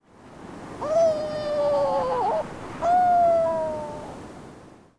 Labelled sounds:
Zino's Petrel (Pterodroma madeira)
- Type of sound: call
- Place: Pico do Arieiro, Madeira, Portugal
- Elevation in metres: 1700
- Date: 2016-05-03 22:45